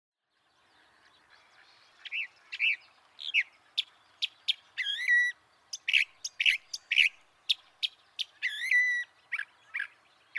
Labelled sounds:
California Thrasher (Toxostoma redivivum)
- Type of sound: song
- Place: Lake Murray, San Diego County, California, United States
- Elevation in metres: 170
- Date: 2015-04-15 07:21
- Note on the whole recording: singing from top of bush from close range by popular walking/jogging path around the lake it would nervously preen a little between singing, perhaps because of my close presence, but it was mostly used to people and it never stopped singing when I was there